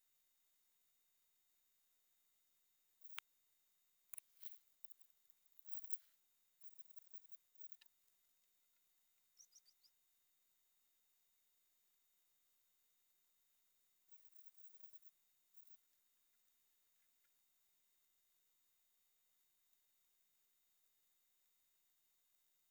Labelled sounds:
Mercantour Alpine Bush-cricket (Anonconotus mercantouri)
- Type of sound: searching song